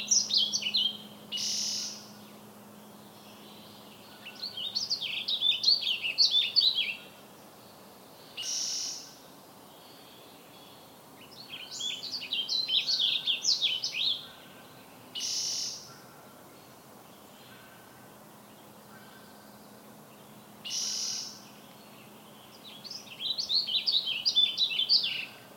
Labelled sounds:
Warbling Vireo (Vireo gilvus)
- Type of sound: song